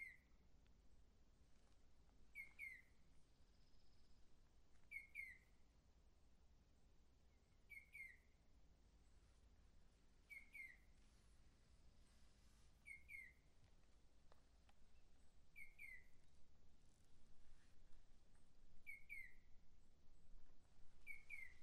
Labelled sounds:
Bolivian Antpitta (Grallaria cochabambae)
- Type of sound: call